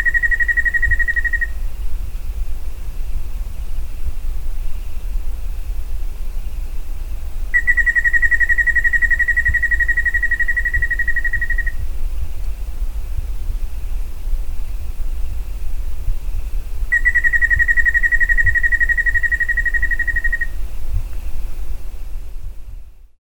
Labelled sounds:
Chestnut Antpitta (Grallaria blakei)
- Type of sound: song